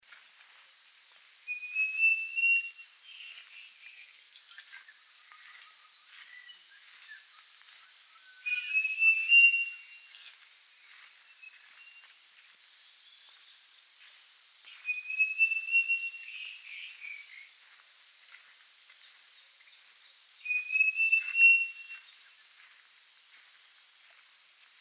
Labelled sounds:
Scaly-breasted Illadopsis (Illadopsis albipectus)
- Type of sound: song
- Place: Kirimia, Semuliki National Park, Bundibugyo, Western Region, Uganda
- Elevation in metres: 700
- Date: 2015-03-09 08:55